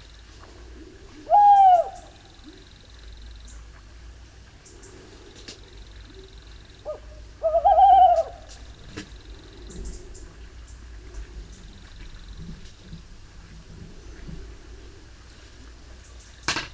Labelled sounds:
Tawny Owl (Strix aluco)
- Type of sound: song